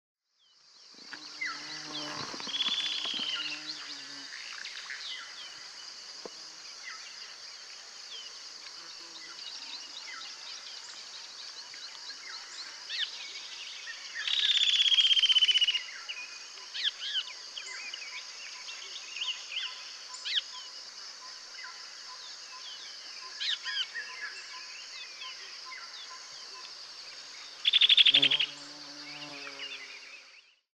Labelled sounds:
Spectacled Weaver (Ploceus ocularis)
- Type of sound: call
- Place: Kalwelwa area, Mwinilunga, North-Western province, Zambia
- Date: 2019-09-19 17:30